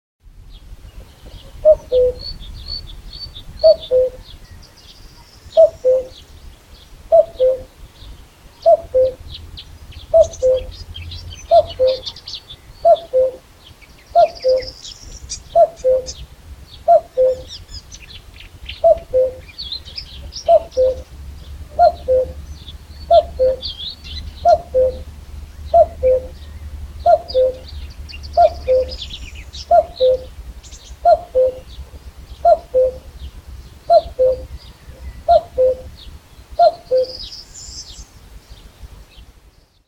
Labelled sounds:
Common Cuckoo (Cuculus canorus)
- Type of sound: song
- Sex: male
- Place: Zlatinata, Strelcha, Pazardzhik Province, Bulgaria
- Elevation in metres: 480
- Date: 2015-05-11 13:30